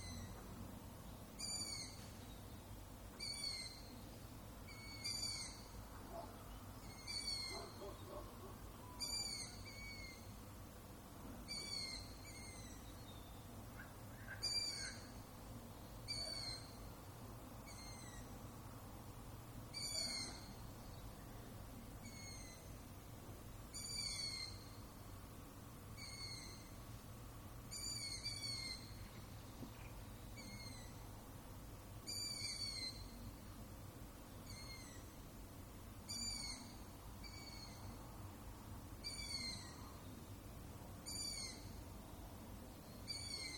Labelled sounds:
Long-eared Owl (Asio otus)
- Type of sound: begging call